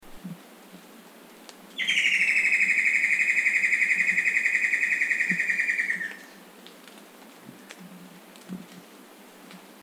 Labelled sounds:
Giant Antshrike (Batara cinerea)
- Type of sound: call
- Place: Extrema, Minas Gerais, Brazil
- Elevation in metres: 1100
- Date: 2013-03-30 07:00